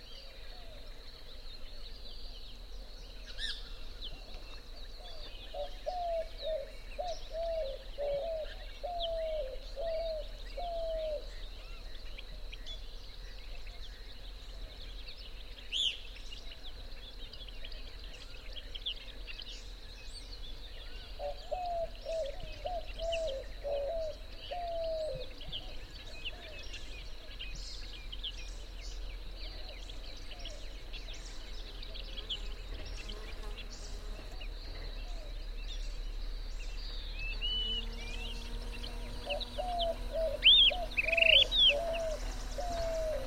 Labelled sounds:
Pileated Flycatcher (Xenotriccus mexicanus)
- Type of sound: song